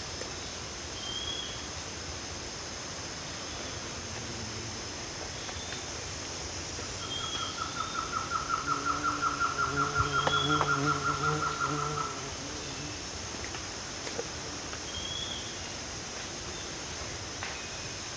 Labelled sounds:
Blue-crowned Trogon (Trogon curucui)
- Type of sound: song